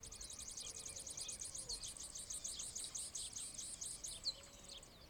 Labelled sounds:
Grassland Yellow Finch (Sicalis luteola)
- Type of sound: call
- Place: Cañada de las Ovejas, Colón, Entre Ríos, Argentina
- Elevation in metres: 40
- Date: 2022-10-01 07:00